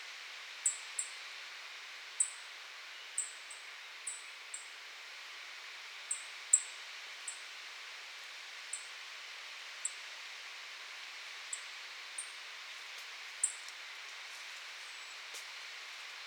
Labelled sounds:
Black-faced Bunting (Emberiza spodocephala)
- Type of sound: call